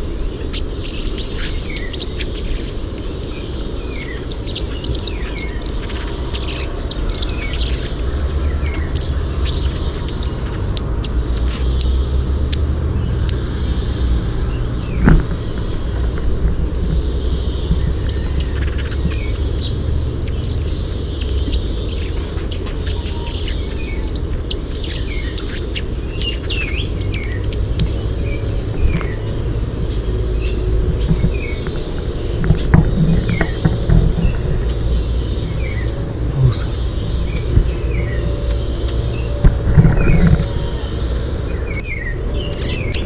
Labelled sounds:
Scaly-breasted Hummingbird (Phaeochroa cuvierii)
- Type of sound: song